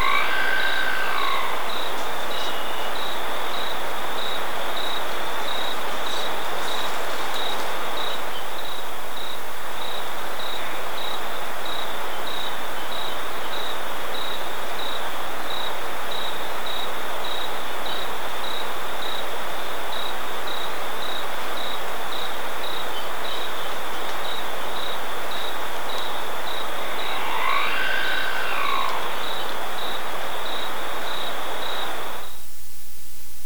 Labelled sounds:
Wattled Guan (Aburria aburri)
- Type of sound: song